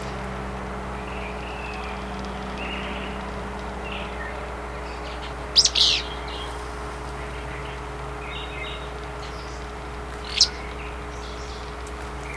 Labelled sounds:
Willow Flycatcher (Empidonax traillii)